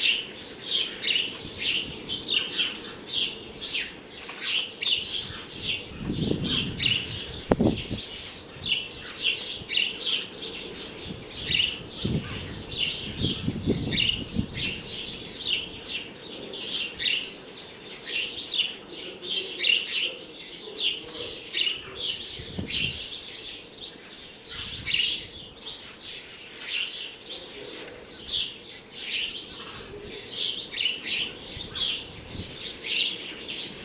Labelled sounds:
House Sparrow (Passer domesticus)
- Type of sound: call